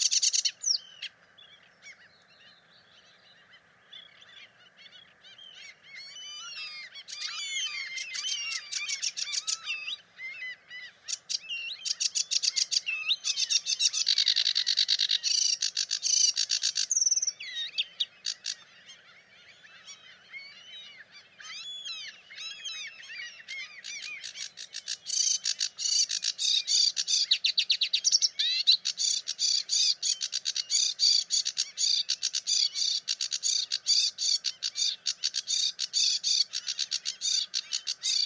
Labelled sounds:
Sedge Warbler (Acrocephalus schoenobaenus)
- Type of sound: song